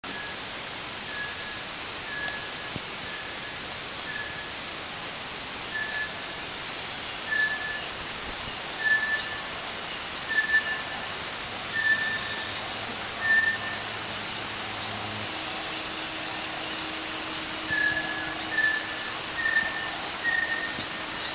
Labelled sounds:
Bartlett's Tinamou (Crypturellus bartletti)
- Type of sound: song
- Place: Paucarillo, rio Orosa, Loreto, Peru
- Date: 1996-08-09